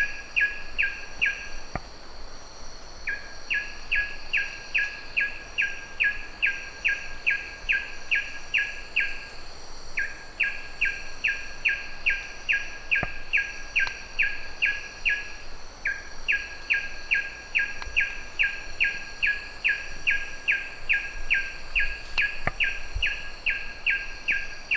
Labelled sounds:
Pin-striped Tit-Babbler (Mixornis gularis)
- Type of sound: song